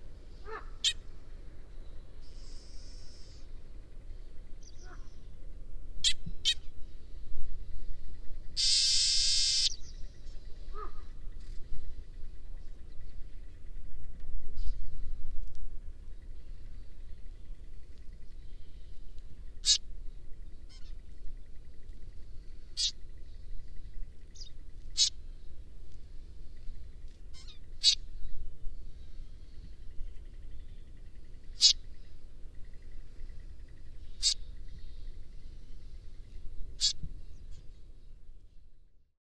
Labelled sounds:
Trumpeter Finch (Bucanetes githagineus)